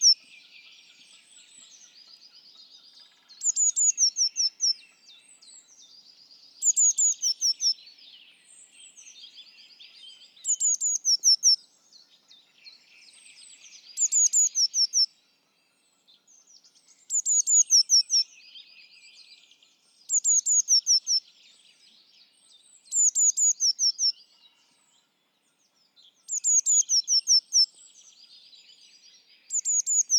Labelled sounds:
Eurasian Blue Tit (Cyanistes caeruleus)
- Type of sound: song